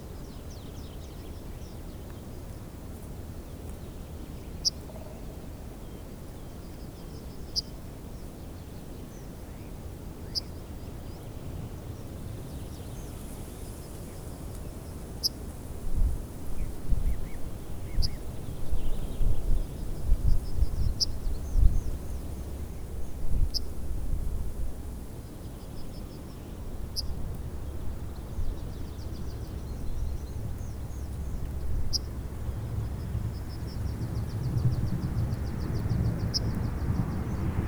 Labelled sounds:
Yellowhammer (Emberiza citrinella)
- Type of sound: call